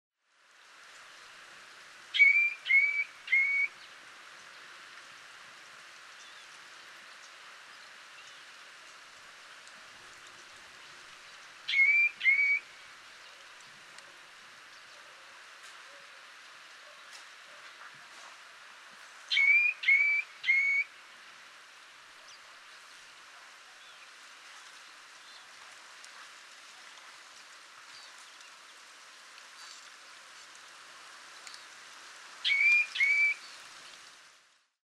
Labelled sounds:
Northern Fiscal (Lanius humeralis)
- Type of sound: call, song
- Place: Debre Birhan area, Ethiopia
- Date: 2015-12-02 15:00
- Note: Possibly alarm call due to Chanting Goshawk landing nearby. Alternatively, it may however just be a song phrase variant